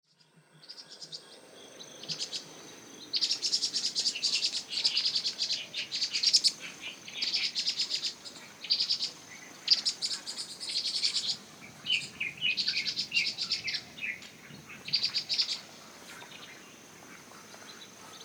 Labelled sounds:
Vinous-throated Parrotbill (Sinosuthora webbiana)
- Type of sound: call, song
- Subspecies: webbiana
- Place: Fengxian Wetlands, Shanghai, China
- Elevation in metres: 0
- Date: 2022-09-25 10:12
- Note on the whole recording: Mic: Rode VideoMic NTG Rec: Sony PCM-M10